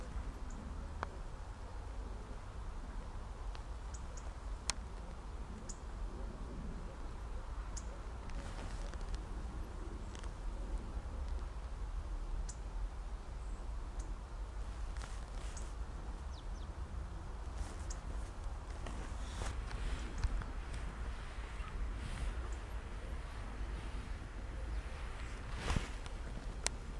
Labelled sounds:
Hawfinch (Coccothraustes coccothraustes)
- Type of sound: call
- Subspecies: coccothraustes
- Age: adult
- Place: Gmina Kęty (near Kęty), Powiat oświęcimski, Małopolskie, Poland
- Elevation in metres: 280
- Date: 2021-12-29 11:10
- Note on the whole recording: old garden with Larix trees